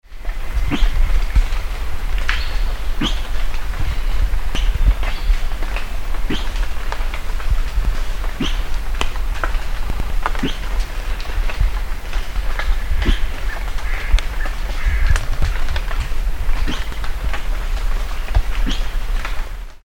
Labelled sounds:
Razor-billed Curassow (Mitu tuberosum)
- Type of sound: call
- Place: ARCC, Madre de Dios, Peru
- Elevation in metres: 150
- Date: 2009-07-27 06:15
- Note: bird on ground (1 of 4; other 3 flushed into tree)